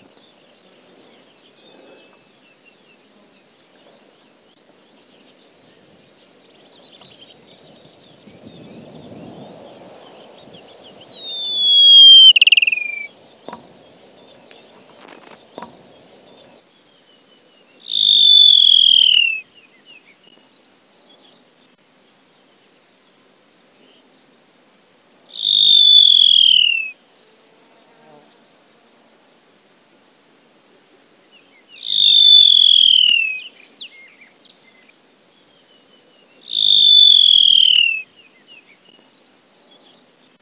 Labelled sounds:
African Rock Pipit (Anthus crenatus)